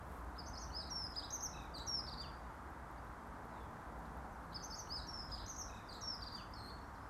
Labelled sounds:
Dunnock (Prunella modularis)
- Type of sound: song
- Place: Ty Draw Road, Penylan, Cardiff, Wales, United Kingdom
- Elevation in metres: 20
- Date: 2016-03-05 09:10
- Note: The recording was made using the ChirpOMatic iPhone app